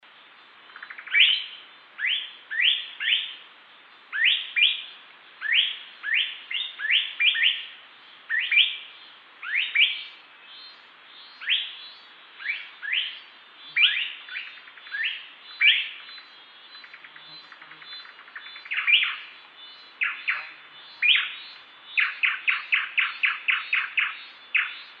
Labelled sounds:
Blue-backed Manakin (Chiroxiphia pareola)
- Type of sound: call
- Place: Estação Ecológica de Murici, Murici, Alagoas, Brazil
- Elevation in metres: 550
- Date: 2017-10-28 9:00
- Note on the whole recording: DCB 739-8, males around the lek site